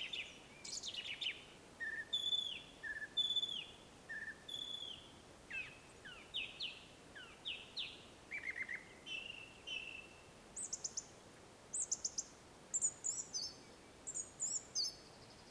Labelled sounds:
Song Thrush (Turdus philomelos)
- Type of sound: song